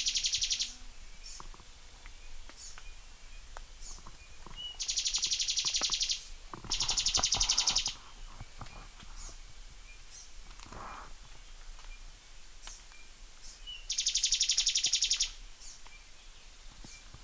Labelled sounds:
Cinnamon Bracken Warbler (Bradypterus cinnamomeus)
- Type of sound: song